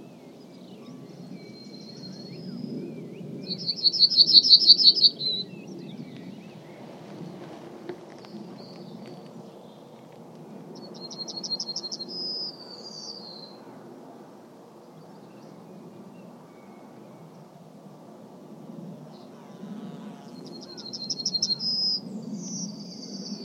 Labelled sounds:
Yellowhammer (Emberiza citrinella)